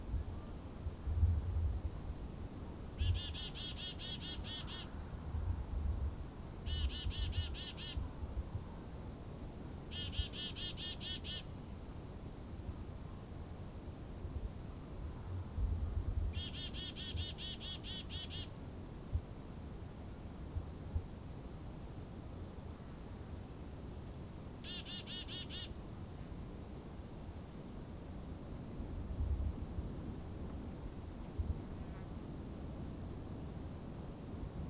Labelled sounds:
Black-capped Chickadee (Poecile atricapillus)
- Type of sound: call
- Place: Largent Bend, Cascade County, Montana, United States
- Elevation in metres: 1000
- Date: 2016-08-19 18:56